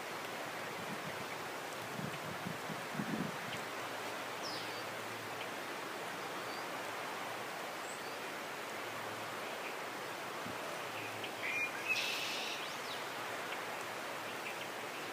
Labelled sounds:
Red-winged Blackbird (Agelaius phoeniceus)